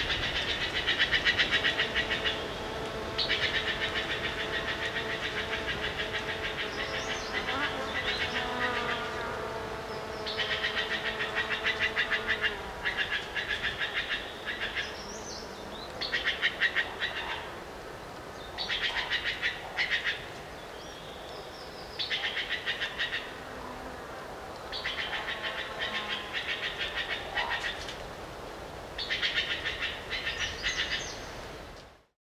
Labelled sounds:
Yellow-billed Blue Magpie (Urocissa flavirostris)
- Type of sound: call, song
- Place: near Mangengoth, Helambu region, Nepal
- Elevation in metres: 3300
- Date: 2023-03-08 08:00